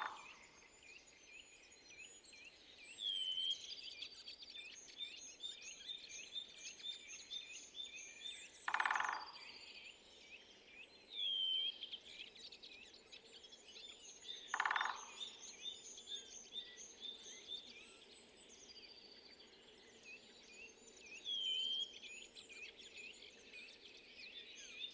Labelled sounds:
Great Spotted Woodpecker (Dendrocopos major)
- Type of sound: drumming